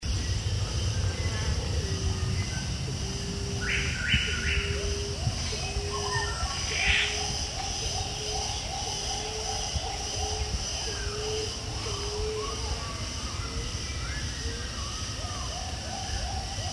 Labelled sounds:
Pacific Emerald Dove (Chalcophaps longirostris)
- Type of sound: song
- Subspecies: rogersi
- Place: Varirata National Park, National Capital District, Papua New Guinea
- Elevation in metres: 750
- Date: 2006-12-23 10:55
- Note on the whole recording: Id? Not seen. Ref.: NK (B 536-564)